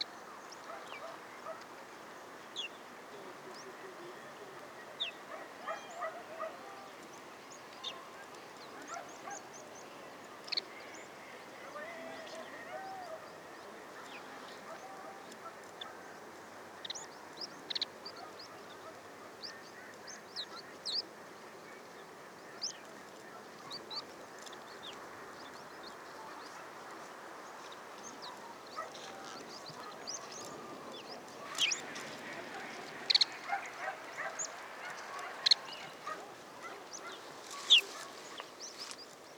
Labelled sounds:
Lapland Longspur (Calcarius lapponicus)